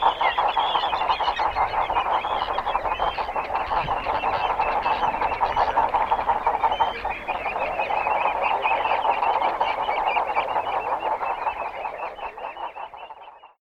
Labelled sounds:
Common Eider (Somateria mollissima)
- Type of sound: call